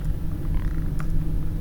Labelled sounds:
Rock Ptarmigan (Lagopus muta)
- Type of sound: call
- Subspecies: helvetica
- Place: Stilfs, Autonomous Province of Bolzano – South Tyrol, Trentino-South Tyrol, Italy
- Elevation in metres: 2900
- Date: 2023-09-15 15:30